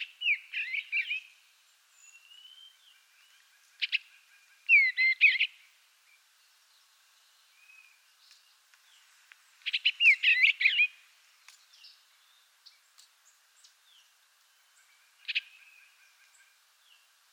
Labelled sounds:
Eastern Bluebird (Sialia sialis)
- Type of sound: song